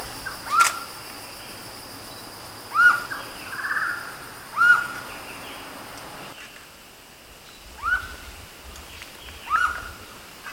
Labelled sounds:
Whitehead's Trogon (Harpactes whiteheadi)
- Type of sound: call, song
- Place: Mempening Trail, Mount Kinabalu, Sabah, Borneo, Malaysia
- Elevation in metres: 1700
- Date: 2018-02-28 15:00